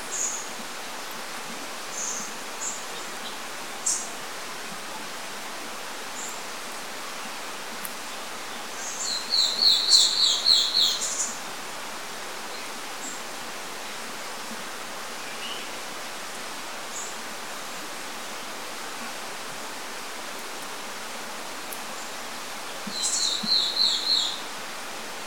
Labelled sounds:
Star-throated Antwren (Rhopias gularis)
- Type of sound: song